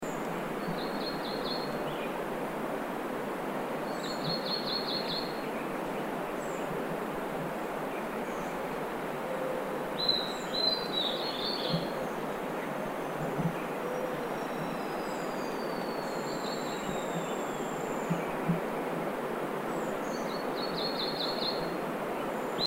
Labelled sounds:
Rufous-crowned Greenlet (Hylophilus poicilotis)
- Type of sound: song
- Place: Itararé, São Paulo, Brazil
- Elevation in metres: 750
- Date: 2011-08-31 06:30
- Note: FNJV 29561 - Casa da Floresta